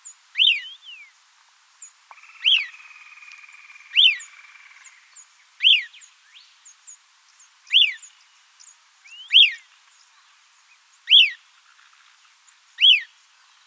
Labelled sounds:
White-crested Elaenia (Elaenia albiceps)
- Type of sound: call
- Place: Upper Sorata valley, La Paz, Bolivia
- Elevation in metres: 3500
- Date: 2015-05-14 08:00